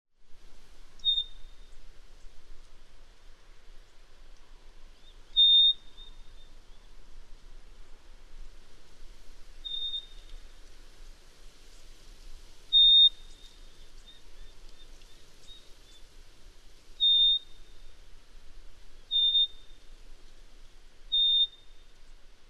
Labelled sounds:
Black Honeyeater (Sugomel niger)
- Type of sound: call
- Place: Deniliquin area, New South Wales, Australia
- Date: 2023-10-16 11:00